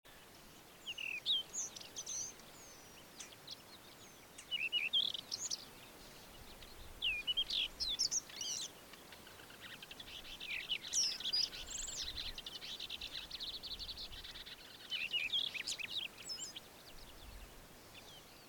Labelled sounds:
Rufous-tailed Scrub Robin (Cercotrichas galactotes)
- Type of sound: song
- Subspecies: familiaris
- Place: Kazakhstan Kyzylkol Lake, Kazakhstan
- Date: 2009-05-06 10:00